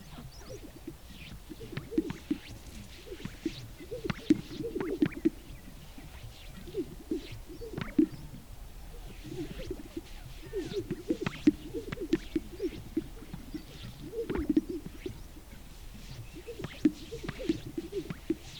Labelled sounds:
Sage Grouse (Centrocercus urophasianus)
- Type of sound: song